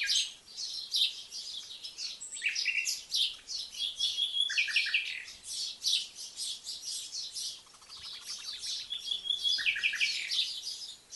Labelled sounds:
House Sparrow (Passer domesticus)